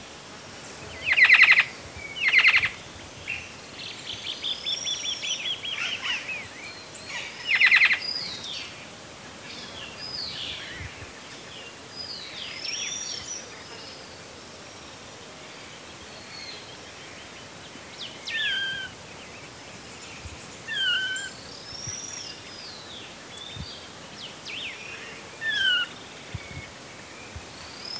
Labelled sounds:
Great Antshrike (Taraba major)
- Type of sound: alarm call
- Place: Filadelfia, Boquerón, Paraguay
- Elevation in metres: 150
- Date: 2014-09-20 07:00